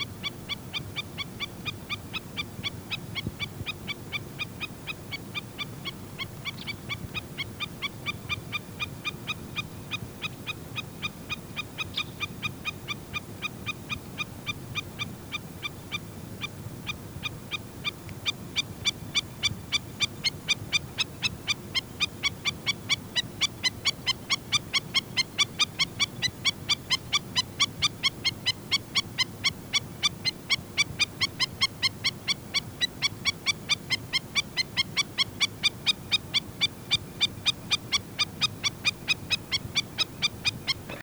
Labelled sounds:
Black-necked Stilt (Himantopus mexicanus)
- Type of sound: scold in flight